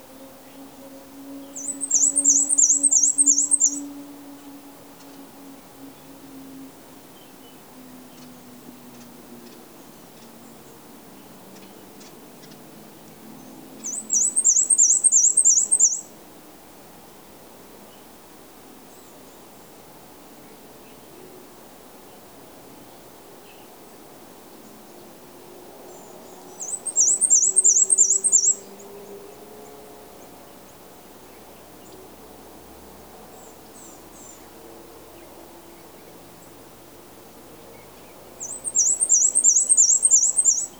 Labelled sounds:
Black-and-white Warbler (Mniotilta varia)
- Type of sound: song
- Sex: male
- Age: adult
- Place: TAS Baker Sanctuary, Leander, Travis County, Texas, United States
- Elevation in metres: 320
- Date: 2023-04-09 11:21
- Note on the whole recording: Amplified to the -3.0 db at peak In an Ash Juniper forest steadily singing for about 3 minutes temperature was around 61F, overcast, no wind